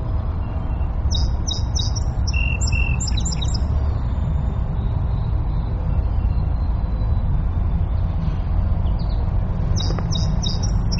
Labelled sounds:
Song Sparrow (Melospiza melodia)
- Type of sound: song